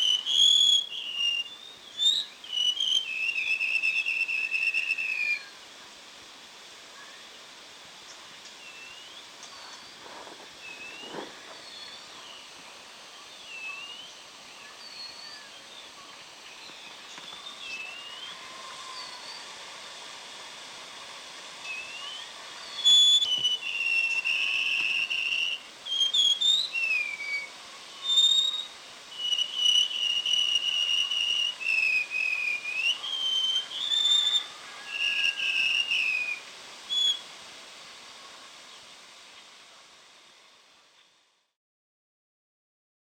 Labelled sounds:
Black Shama (Copsychus cebuensis)
- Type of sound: song